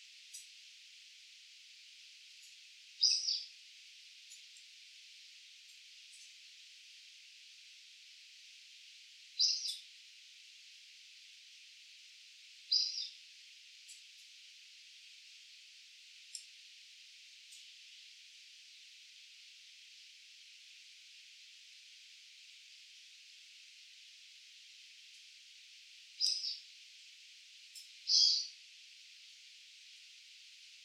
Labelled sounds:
Sulphur-bellied Flycatcher (Myiodynastes luteiventris)
- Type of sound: call